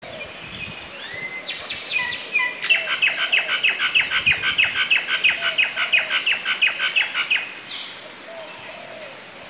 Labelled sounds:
Common Myna (Acridotheres tristis)
- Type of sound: call, song
- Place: Curepipe, Plaines Wilhems, Mauritius
- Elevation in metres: 600
- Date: 2014-11-18 09:30